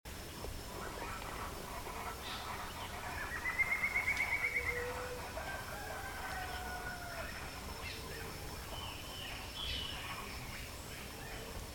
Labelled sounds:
Rusty-breasted Antpitta (Grallaricula ferrugineipectus)
- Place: Vereda Los Bohíos, Hacienda Tintiná, Cuenca río Tapias, Guadual y borde de cañada, Colombia
- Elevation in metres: 830
- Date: 2002-03-02